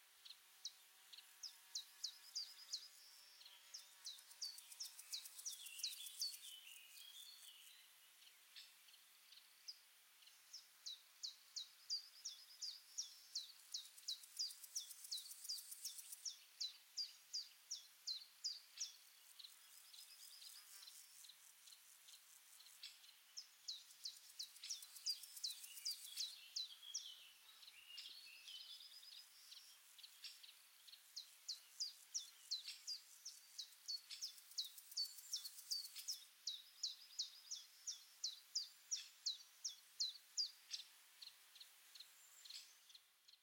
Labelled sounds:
Common Chiffchaff (Phylloscopus collybita)
- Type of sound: song